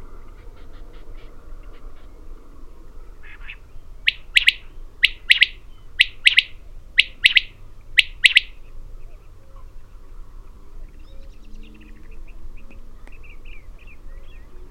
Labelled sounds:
Common Quail (Coturnix coturnix)
- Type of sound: call